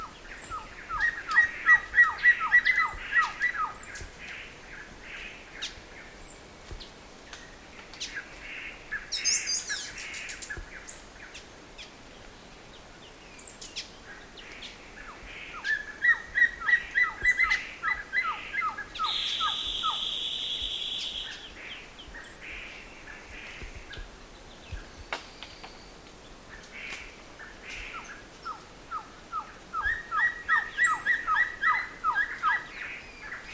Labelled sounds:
Wing-barred Piprites (Piprites chloris)
- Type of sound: song
- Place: Canaã dos Carajás, State of Pará, Brazil
- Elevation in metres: 600
- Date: 2022-03-23 06:30